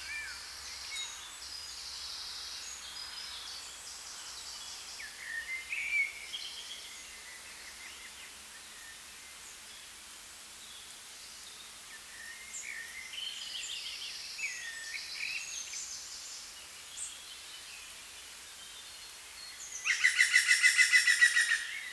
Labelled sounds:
European Green Woodpecker (Picus viridis)
- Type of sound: song